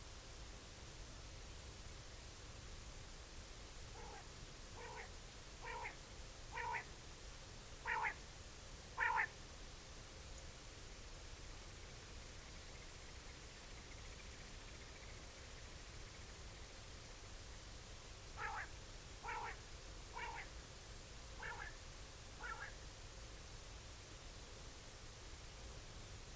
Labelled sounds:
Common Quail (Coturnix coturnix)
- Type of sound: flight call, nocturnal flight call, And wingbeats inbetween!
- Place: Tjele, Viborg Municipality, Central Denmark Region, Denmark
- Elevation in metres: 10
- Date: 2023-07-28 03:00